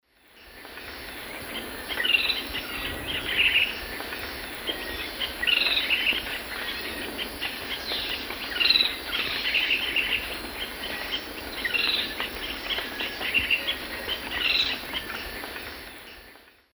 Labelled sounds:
Rusty-winged Antwren (Herpsilochmus frater)
- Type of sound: call
- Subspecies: frater
- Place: Napo: 3 km NW Guagua Sumaco, Ecuador
- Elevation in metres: 1330
- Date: 1995-03-24